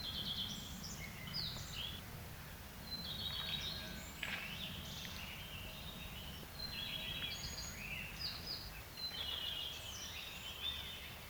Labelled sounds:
Common Redstart (Phoenicurus phoenicurus)
- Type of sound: song
- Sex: male
- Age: adult
- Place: Arrondissement de Saint-Claude (near Les Bouchoux), Jura, Bourgogne-Franche-Comté, France
- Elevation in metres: 950
- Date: 2022-06-06 09:00